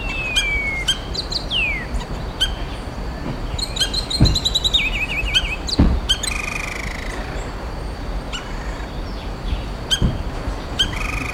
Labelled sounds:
Lineated Woodpecker (Dryocopus lineatus)
- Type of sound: alarm call